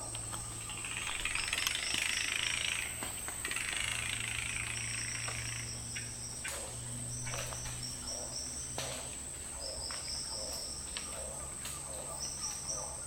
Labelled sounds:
Black-girdled Barbet (Capito dayi)
- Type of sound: call